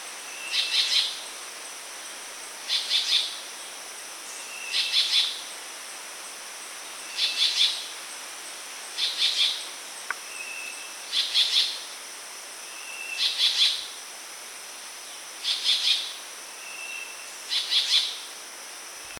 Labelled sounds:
White-capped Monarch (Monarcha richardsii)
- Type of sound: call